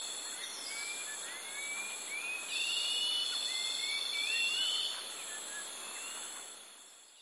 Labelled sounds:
Fire-crested Alethe (Alethe castanea)
- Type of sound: song
- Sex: male
- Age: adult
- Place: Mikongo, Lope, Ogooué-Ivindo, Gabon
- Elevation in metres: 420
- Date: 2022-10-29 10:00